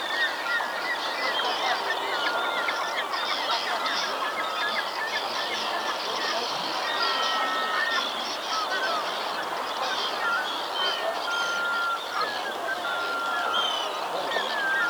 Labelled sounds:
Glaucous Gull (Larus hyperboreus)